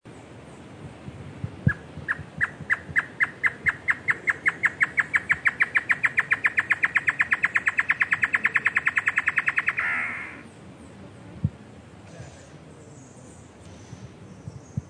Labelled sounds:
Great Antshrike (Taraba major)
- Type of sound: song
- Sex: male
- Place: Along Río Guaycurú, Bermejo Department, Chaco Province, Argentina
- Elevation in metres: 60
- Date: 2000-08-21 10:00
- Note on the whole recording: Songs of a male antshrike apparently following a mixed flock